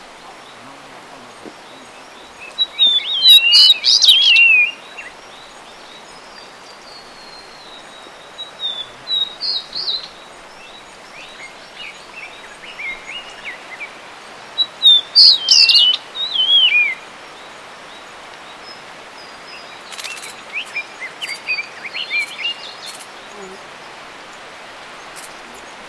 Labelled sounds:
White-bellied Redstart (Luscinia phaenicuroides)
- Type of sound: call, song
- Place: Longcanggou, Yingjing, Sichuan, China
- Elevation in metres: 1800
- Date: 2015-06-12 10:00